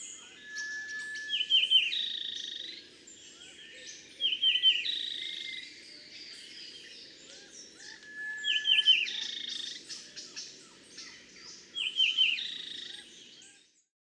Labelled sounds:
Ashy-headed Greenlet (Hylophilus pectoralis)
- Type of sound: song